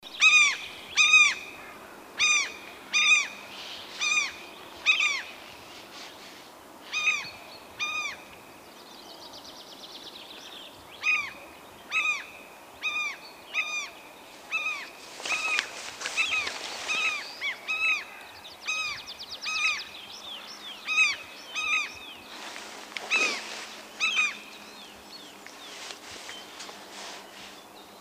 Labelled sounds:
Common Gull (Larus canus)
- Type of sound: call
- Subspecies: canus
- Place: Schoorlse Duinen, Netherlands
- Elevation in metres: 10
- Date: 2010-05-13 11:32
- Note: call in flight above presumed breeding territory